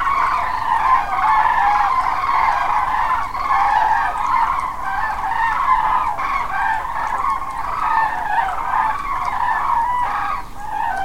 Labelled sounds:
Common Crane (Grus grus)